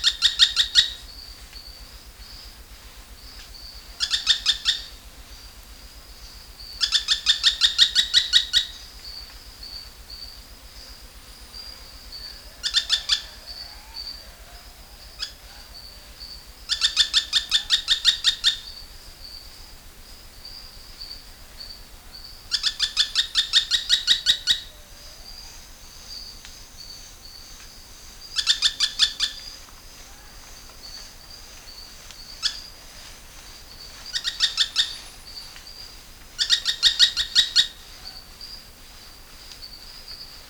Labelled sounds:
Buff-throated Tody-Tyrant (Hemitriccus rufigularis)
- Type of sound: song